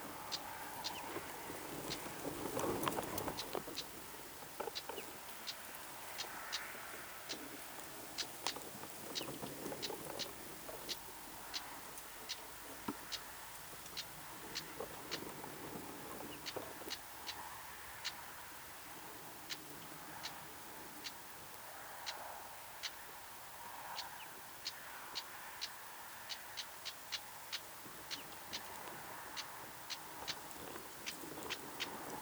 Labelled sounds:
Booted Warbler (Iduna caligata)